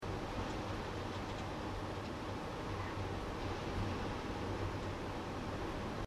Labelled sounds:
Common Moorhen (Gallinula chloropus)
- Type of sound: call, flight call, nocturnal flight call
- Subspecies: chloropus
- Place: Premià de Mar, Spain
- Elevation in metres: 0
- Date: 2021-03-14 01:30